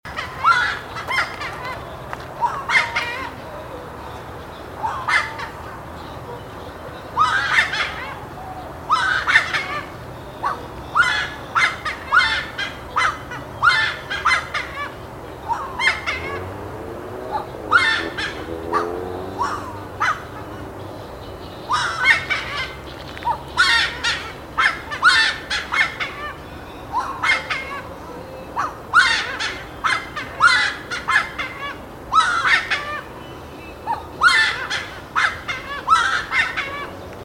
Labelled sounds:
Giant Wood Rail (Aramides ypecaha)
- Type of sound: song
- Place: Reserva Ecológica Costanera Sur, Buenos Aires, Argentina
- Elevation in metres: 0
- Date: 2015-07-09 18:00